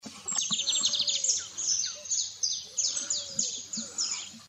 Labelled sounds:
Saffron Finch (Sicalis flaveola)
- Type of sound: call, song
- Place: Rio Preto, Itanhaém, São Paulo, Brazil
- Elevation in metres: 20
- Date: 2016-12-07 05:30